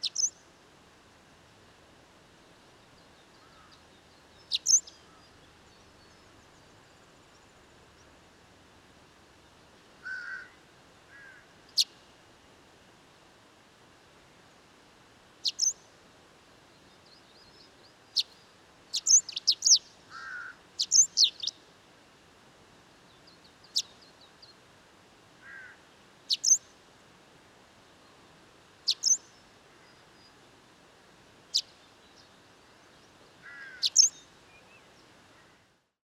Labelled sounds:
Russet Sparrow (Passer cinnamomeus)
- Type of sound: call